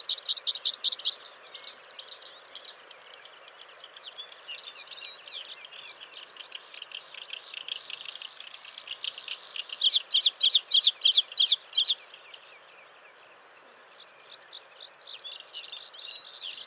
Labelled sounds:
Bluethroat (Luscinia svecica)